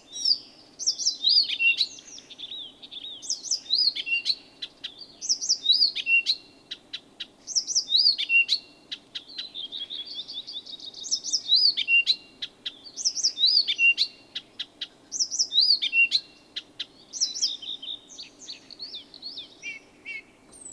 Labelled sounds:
Blyth's Reed Warbler (Acrocephalus dumetorum)